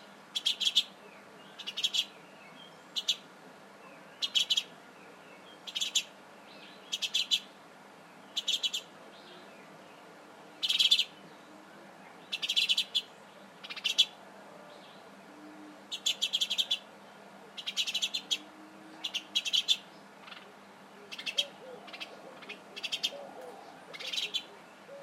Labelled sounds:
House Sparrow (Passer domesticus)
- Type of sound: alarm call